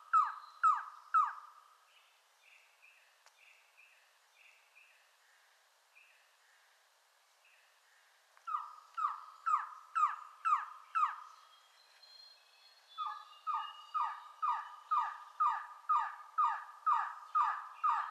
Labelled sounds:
Mountain Trogon (Trogon mexicanus)
- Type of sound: song